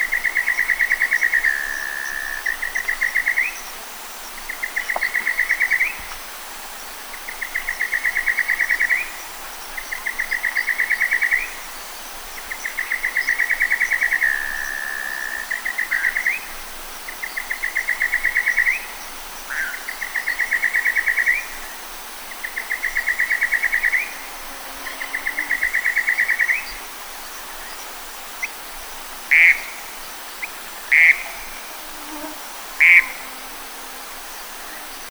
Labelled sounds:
Least Nighthawk (Chordeiles pusillus)
- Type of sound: canto de voo